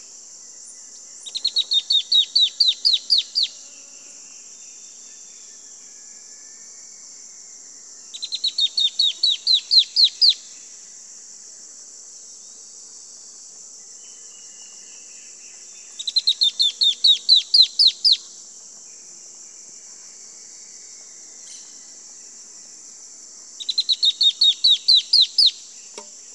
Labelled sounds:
Black-throated Antbird (Myrmophylax atrothorax)
- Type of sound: song
- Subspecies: melanura
- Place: Ramal do Noca, Rio Branco, Acre, Brazil
- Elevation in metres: 200
- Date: 2018-07-31 09:00